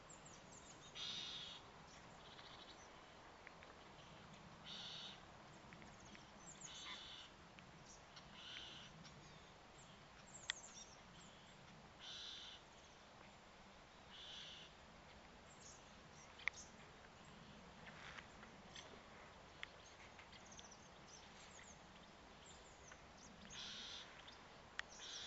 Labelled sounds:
Common Starling (Sturnus vulgaris)
- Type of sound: begging call
- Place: Morgaushskiy rayon, Chuvashia, Russian Federation
- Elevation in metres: 140
- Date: 2013-07-22 07:00